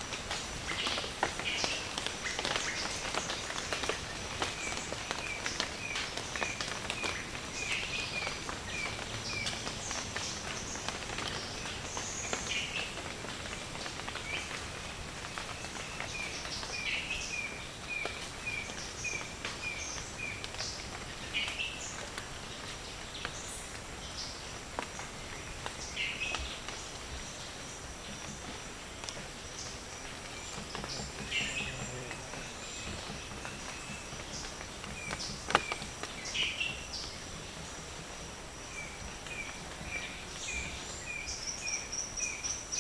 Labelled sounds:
Yellow-throated Antwren (Myrmotherula ambigua)